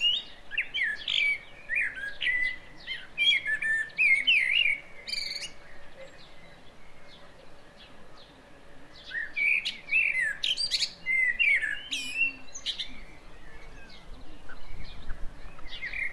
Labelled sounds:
Common Blackbird (Turdus merula)
- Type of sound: song